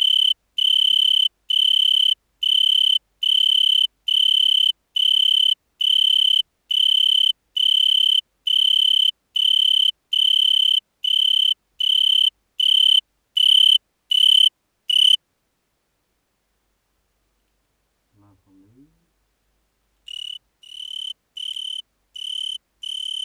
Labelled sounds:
Tree Cricket (Oecanthus pellucens)
- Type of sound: calling song